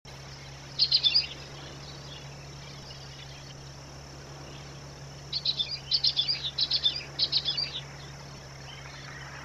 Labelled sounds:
Common Waxbill (Estrilda astrild)
- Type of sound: song
- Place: Figueiras - Pelotas, Rio Grande do Sul, Brazil
- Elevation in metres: 0
- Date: 2006-10-21 12:35